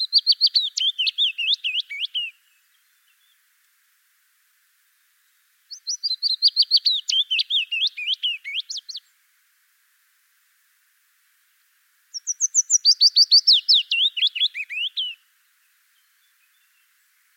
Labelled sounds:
Willow Warbler (Phylloscopus trochilus)
- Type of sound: song